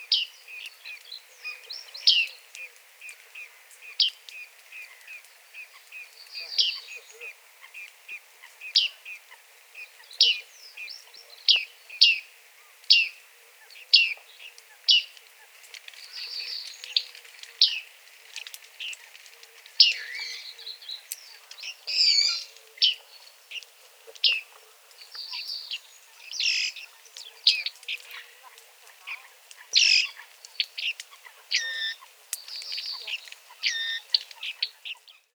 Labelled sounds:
Bearded Reedling (Panurus biarmicus)
- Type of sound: call